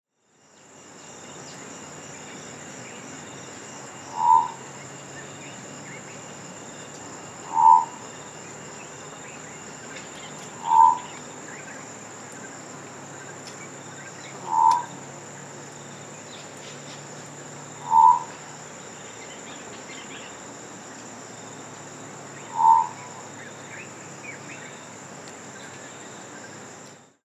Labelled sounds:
Tropical Boubou (Laniarius major)
- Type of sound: call
- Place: Kafue National Park, Zambia
- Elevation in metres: 1100
- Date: 2023-08-26 18:00